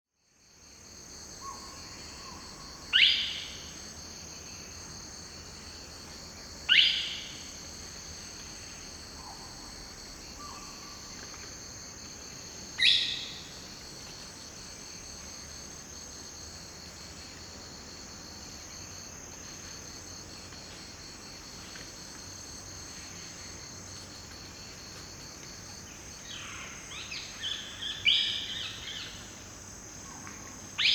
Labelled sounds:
Plum-headed Parakeet (Psittacula cyanocephala)
- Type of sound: call
- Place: Bardiya National Park, Bardiya, Lumbini Province, Nepal
- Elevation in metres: 170
- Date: 2023-02-26 17:30